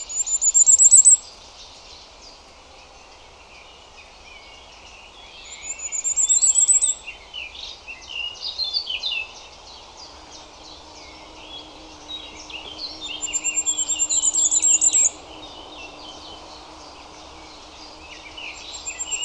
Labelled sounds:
Common Firecrest (Regulus ignicapilla)
- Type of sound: song